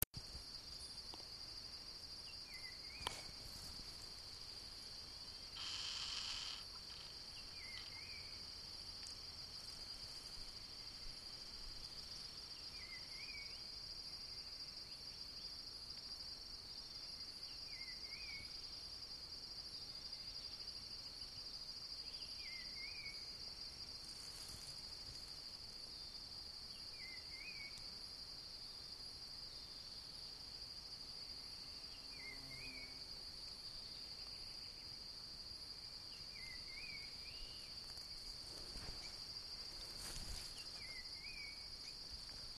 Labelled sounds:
Slate-colored Grosbeak (Saltator grossus)
- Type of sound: song
- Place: Santa Cecilia, Serrania de San Lucas, Colombia
- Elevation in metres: 1550
- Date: 2010-01-10 08:30
- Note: Singing from canopy